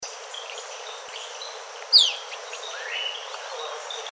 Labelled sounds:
Bolivian Tyrannulet (Zimmerius bolivianus)
- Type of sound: call
- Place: Miguelito Pipeline Rd., Cochabamba dept., Bolivia
- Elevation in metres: 1700
- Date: 2009-09-21 13:00
- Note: Natural call from an unseen bird in humid subtropical cloud forest